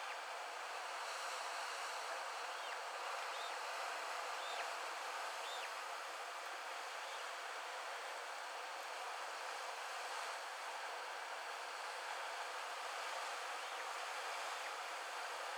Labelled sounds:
Elliot's Storm Petrel (Oceanites gracilis)